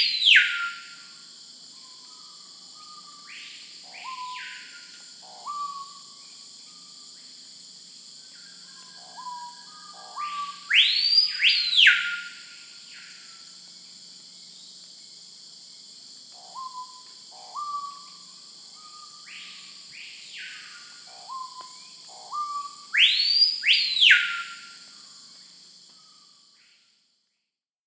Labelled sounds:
Screaming Piha (Lipaugus vociferans)
- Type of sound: song